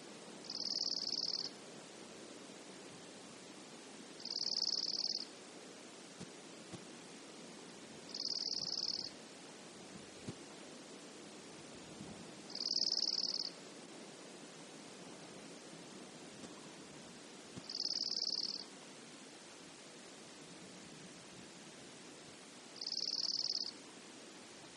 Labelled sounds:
Dark-eyed Junco (Junco hyemalis)
- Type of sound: song